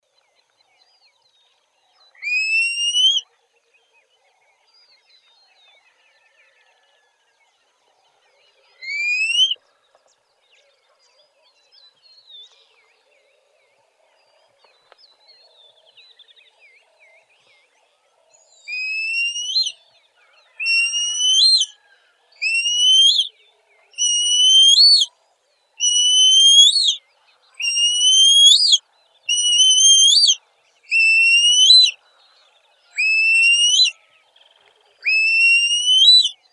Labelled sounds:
African Harrier-Hawk (Polyboroides typus)
- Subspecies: typus
- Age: adult
- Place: Pafuri Picnic Area-Kruger, Limpopo, South Africa
- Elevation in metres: 200
- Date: 1986-07-15 09:00